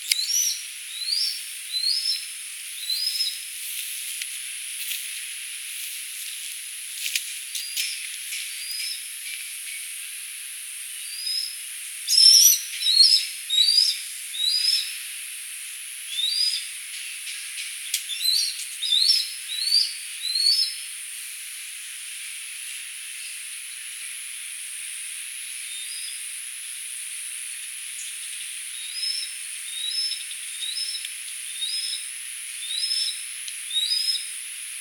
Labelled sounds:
Crested Goshawk (Accipiter trivirgatus)
- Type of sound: call
- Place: West Coast Park, Singapore
- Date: 2018-02-06 18:05
- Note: About 3 seconds interval cut from original recording between 21 to 28 seconds because a random kid was screaming